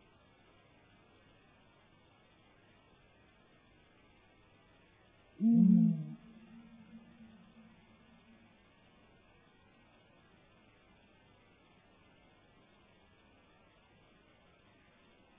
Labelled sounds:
Blakiston's Fish Owl (Bubo blakistoni)
- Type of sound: duet